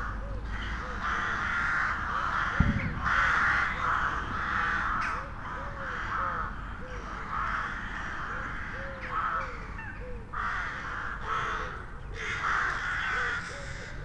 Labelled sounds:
Rook (Corvus frugilegus)